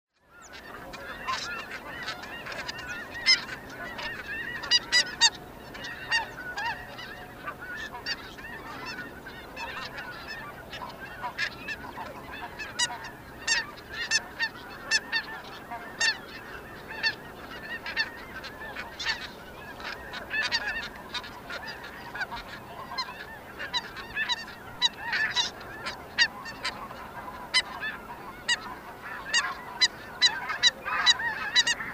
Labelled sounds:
Ross's Goose (Anser rossii)
- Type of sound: call
- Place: Vendel Road, Salton Sea NWR, Brawley, Imperial County, California, United States
- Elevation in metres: -70
- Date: 2018-01-18 13:02
- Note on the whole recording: Snow Geese in background, near birds are Ross's Geese, many birds feeding on field